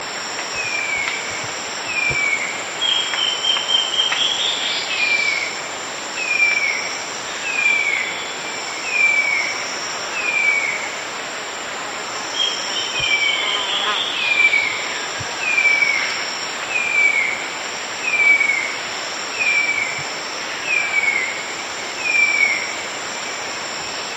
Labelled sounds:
Slaty-capped Shrike-Vireo (Vireolanius leucotis)
- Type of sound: song
- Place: Roura, Beauséjour, French Guiana
- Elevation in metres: 110
- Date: 2018-03-11 11:00